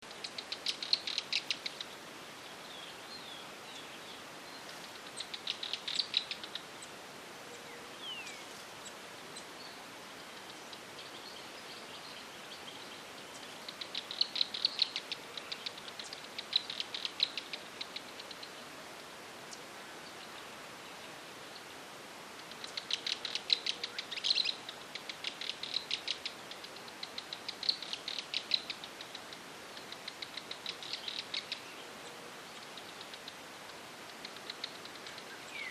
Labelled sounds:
Tawny-crowned Pygmy Tyrant (Euscarthmus meloryphus)
- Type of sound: call, song
- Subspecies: fulviceps
- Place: Reserva Natural La Ceiba (Zapotillo - Loja) Chaquiro, Ecuador
- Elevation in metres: 240
- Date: 2015-02-26 07:00